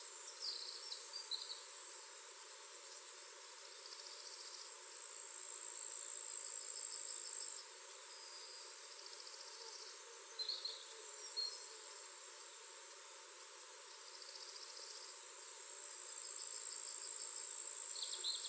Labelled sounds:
European Robin (Erithacus rubecula)
- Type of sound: song